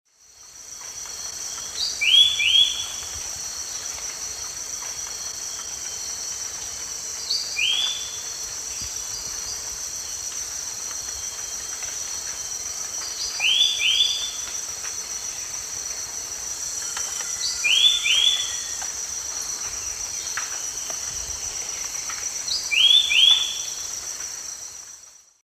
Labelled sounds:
White-breasted Wood Wren (Henicorhina leucosticta)
- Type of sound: song
- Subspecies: hauxwelli
- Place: Orellana: 'Tiputini Biodiversity Station', Ecuador
- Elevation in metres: 235